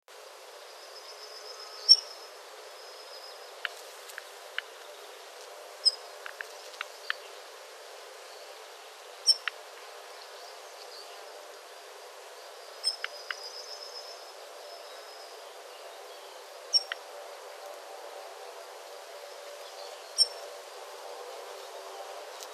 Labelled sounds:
Common Nightingale (Luscinia megarhynchos)
- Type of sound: call
- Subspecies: megarhynchos
- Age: adult, juvenile
- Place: Forêt Domaniale des Trois Pignons (near Arbonne-la-Forêt), Seine-et-Marne, Île-de-France, France
- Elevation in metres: 70
- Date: 2004-06-28 11:30
- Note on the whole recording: A juvenile trying with difficulty to do the two adult classic calls